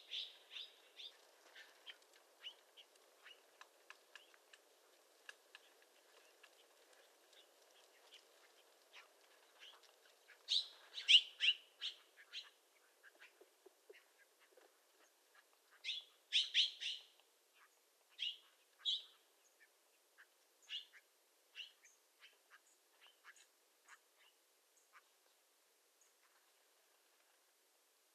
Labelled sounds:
Mexican Jay (Aphelocoma wollweberi)
- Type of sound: call